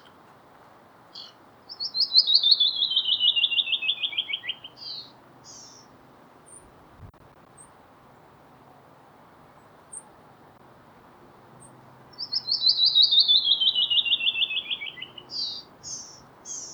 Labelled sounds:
Canyon Wren (Catherpes mexicanus)
- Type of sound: song